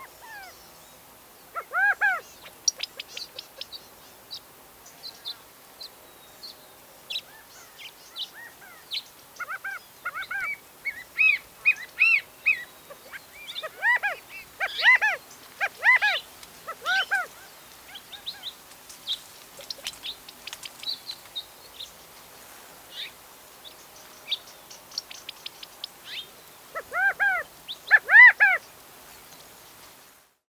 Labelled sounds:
California Quail (Callipepla californica)
- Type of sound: call